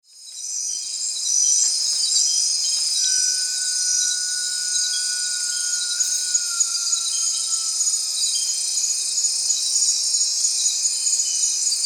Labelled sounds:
White-winged Potoo (Nyctibius leucopterus)
- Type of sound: song
- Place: Mana, piste ONF Dardanelles, French Guiana
- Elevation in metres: 20
- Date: 2010-09-02